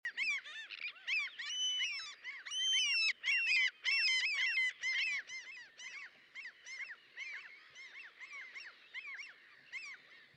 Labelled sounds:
Common Gull (Larus canus)
- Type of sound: alarm call, call, flight call
- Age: adult
- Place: Great Britain, Highland Council, Scotland, United Kingdom
- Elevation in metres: 10
- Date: 2020-07-07 07:07
- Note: At a breeding colony